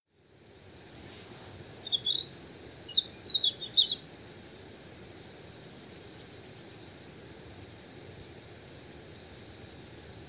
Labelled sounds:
European Robin (Erithacus rubecula)
- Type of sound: song
- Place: Cuenca Alta del Manzanares (near Manzanares el Real), Madrid, Comunidad de Madrid, Spain
- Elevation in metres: 1000
- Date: 2020-03-13 12:42